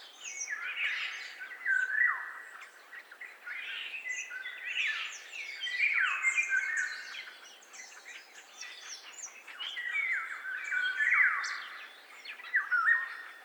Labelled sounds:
Eurasian Golden Oriole (Oriolus oriolus)